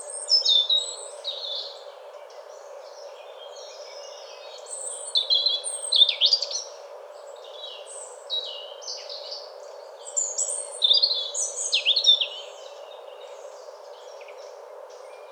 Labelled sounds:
European Robin (Erithacus rubecula)
- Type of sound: song